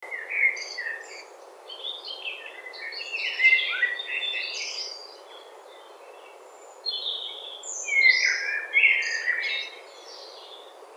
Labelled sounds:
Common Blackbird (Turdus merula)
- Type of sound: song
- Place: Augsburg, Hugenotten Weg -7brusta.nihol, Germany
- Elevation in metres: 500
- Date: 2016-06-04 13:30